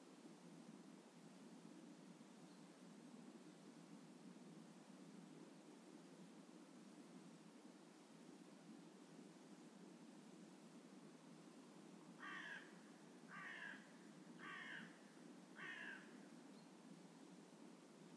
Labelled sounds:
Carrion Crow (Corvus corone)